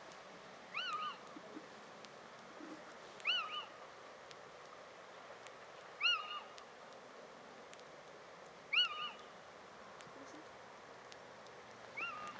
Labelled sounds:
Little Owl (Athene noctua)
- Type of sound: call, song
- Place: Fontenay-Saint-Père, Yvelines, Île-de-France, France
- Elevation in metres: 90
- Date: 2020-03-14 20:30